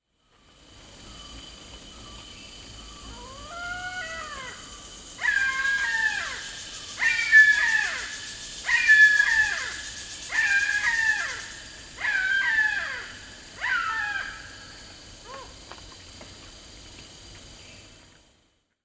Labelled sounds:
Lesser Fish Eagle (Haliaeetus humilis)
- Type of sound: song
- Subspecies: humilis
- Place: Ulu Muda, Kedah (nr Earth Lodge), Malaysia
- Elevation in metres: 120
- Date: 2018-03-22 09:00